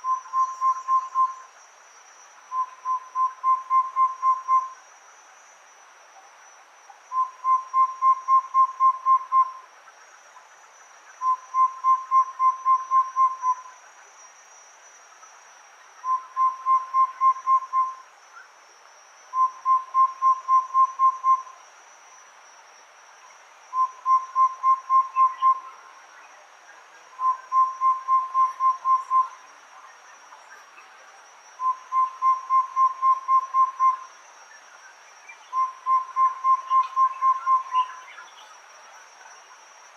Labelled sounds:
White-spotted Flufftail (Sarothrura pulchra)
- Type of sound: song